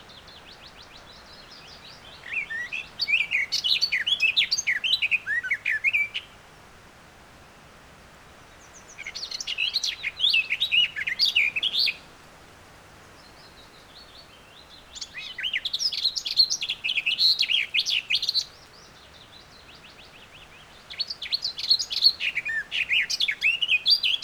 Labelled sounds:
Garden Warbler (Sylvia borin)